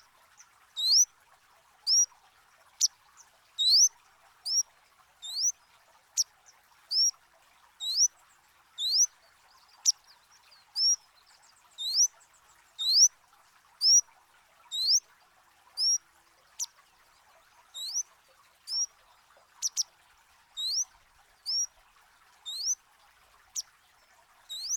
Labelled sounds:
Grey Wagtail (Motacilla cinerea)
- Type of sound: call